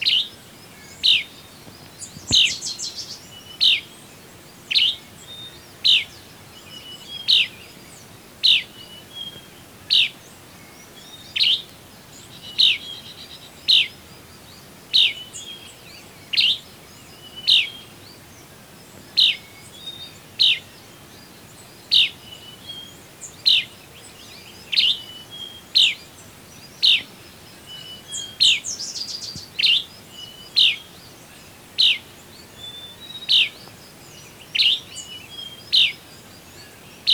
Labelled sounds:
Pacific Elaenia (Myiopagis subplacens)
- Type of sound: dawn song